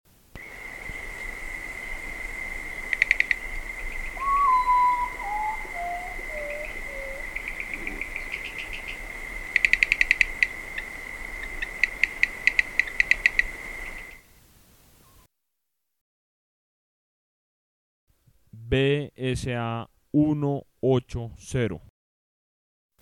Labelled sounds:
Common Potoo (Nyctibius griseus)